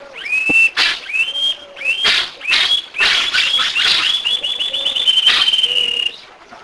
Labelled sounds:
Rufous-tailed Jacamar (Galbula ruficauda)
- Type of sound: song
- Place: Llanos - Hato El Cedral, Venezuela
- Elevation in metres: 50